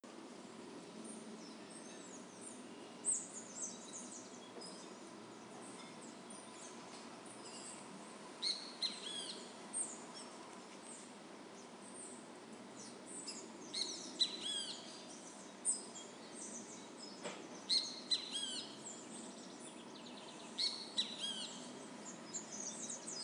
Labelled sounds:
Great Kiskadee (Pitangus sulphuratus)
- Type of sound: song
- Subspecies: rufipennis
- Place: Residencias Ducal, boulevard Raul Leoni, urbanizacion Caurimare, municipio Baruta, Caracas, Miranda, Venezuela
- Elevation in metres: 900
- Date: 2020-04-06 12:39